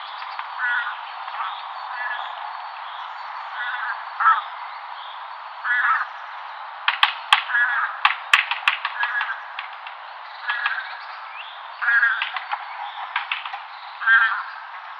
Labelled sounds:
Tundra Bean Goose (Anser serrirostris)
- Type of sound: flight call
- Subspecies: rossicus
- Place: Schlosspark Buch, Berlin, Germany
- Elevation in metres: 60
- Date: 2013-03-24 08:48